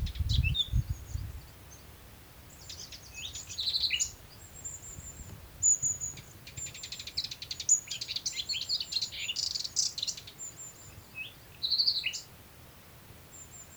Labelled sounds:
Eastern Subalpine Warbler (Curruca cantillans)